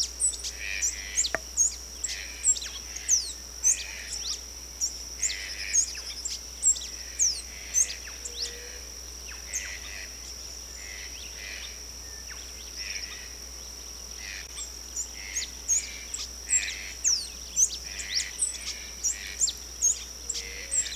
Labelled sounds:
Grey-throated Warbling Finch (Microspingus cabanisi)
- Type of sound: song